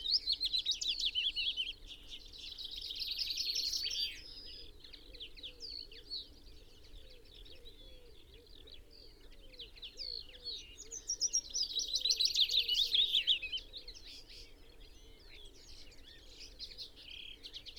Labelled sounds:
Willow Warbler (Phylloscopus trochilus)
- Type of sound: song